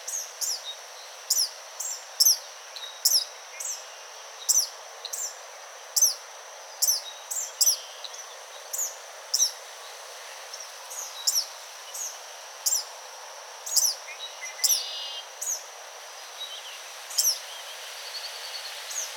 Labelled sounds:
Eastern Kingbird (Tyrannus tyrannus)
- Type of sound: alarm call